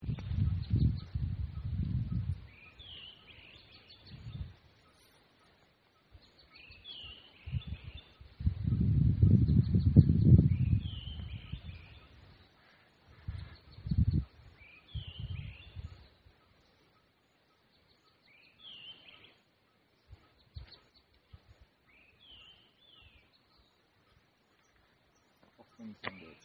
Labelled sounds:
Kurrichane Thrush (Turdus libonyana)
- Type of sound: song
- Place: Mfirisi, Wilaya ya Kilosa, Mkoa wa Morogoro, Tanzania
- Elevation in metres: 650
- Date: 2023-07-24